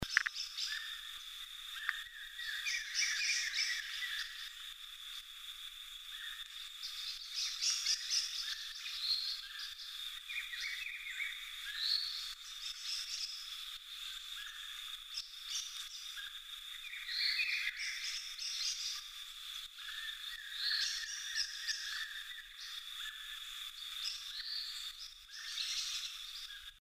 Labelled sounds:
Cobalt-rumped Parrotlet (Forpus xanthopterygius)
- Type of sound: call, song
- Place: Sao Jose dos Campos, state of Sao Paulo, Brazil
- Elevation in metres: 700
- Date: 2011-06-22 09:30